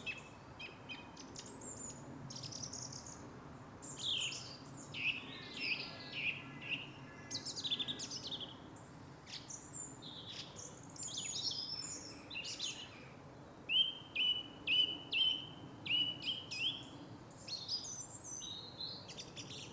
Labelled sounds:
Song Thrush (Turdus philomelos)